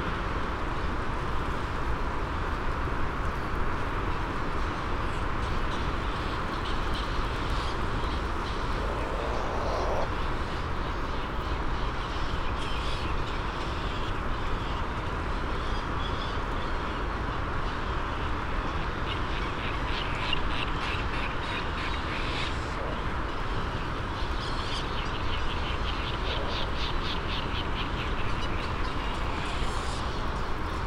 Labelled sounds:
Bonin Petrel (Pterodroma hypoleuca)